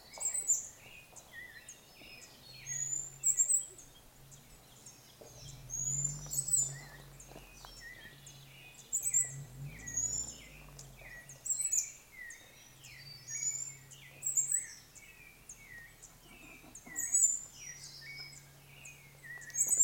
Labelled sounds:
Wrenthrush (Zeledonia coronata)
- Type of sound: masl approx song